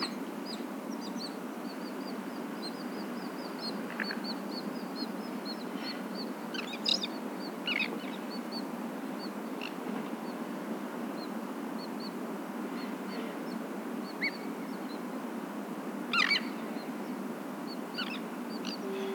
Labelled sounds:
Elegant Tern (Thalasseus elegans)
- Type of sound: call